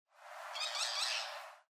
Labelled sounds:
Boat-billed Flycatcher (Megarynchus pitangua)
- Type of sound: song
- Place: La Pedregoza, Puerto Carreño, Vichada, Colombia
- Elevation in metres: 60
- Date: 2013-01-09 07:05